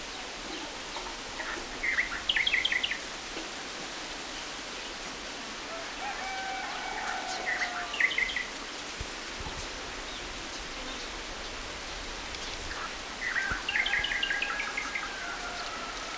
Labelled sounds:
Cape Verde Warbler (Acrocephalus brevipennis)
- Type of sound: song
- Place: Jardim Botanico, Ilhas de Sotavento, Cape Verde
- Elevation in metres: 360
- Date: 2016-04-28 15:00